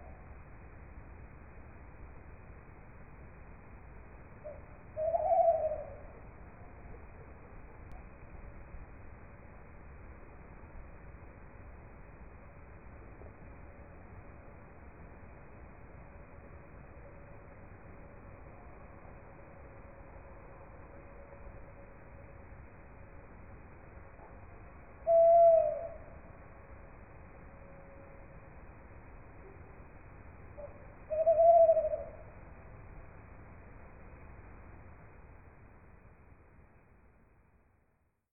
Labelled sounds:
Tawny Owl (Strix aluco)
- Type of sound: song